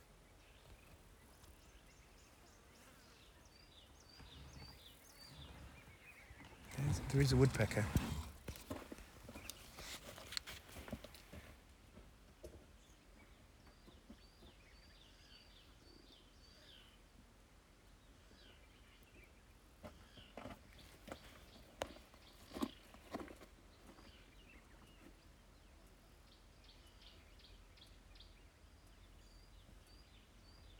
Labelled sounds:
Golden-breasted Bunting (Emberiza flaviventris)
- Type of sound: call
- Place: Lubombo Region, Swaziland
- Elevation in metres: 170
- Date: 2020-01-26 11:00
- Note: Sounds to me like a Coal TIt...but luckily local birders suggest GBB